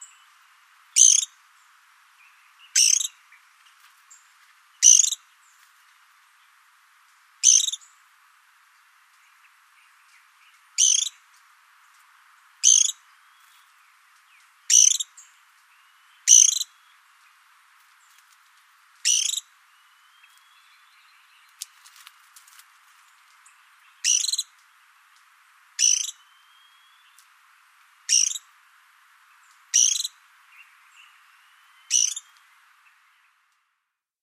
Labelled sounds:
Serra do Mar Tyrannulet (Phylloscartes difficilis)
- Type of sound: call
- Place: Itatiaia National Park - Agulhas Negras road, Brazil
- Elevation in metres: 1800
- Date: 2015-12-17 12:30
- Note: Undergrowth of montane Atlantic evergreen forest